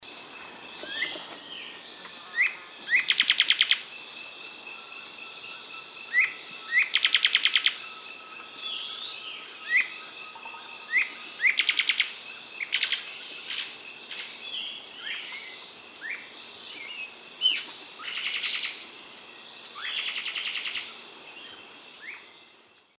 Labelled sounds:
Bluish-slate Antshrike (Thamnomanes schistogynus)
- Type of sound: call
- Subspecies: schistogynus
- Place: Reserva Extrativista Alto Juruá. Pedra Pintada, Brazil
- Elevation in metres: 230
- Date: 1999-09-16 12:18
- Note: Várzea forest. Three different calls